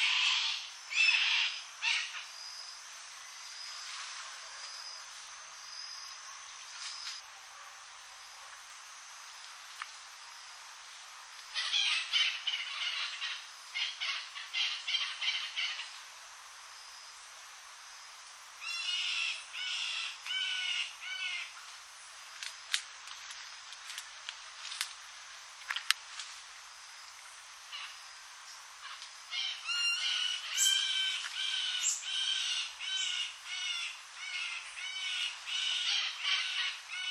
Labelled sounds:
Yellow-headed Caracara (Milvago chimachima)
- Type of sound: alarm call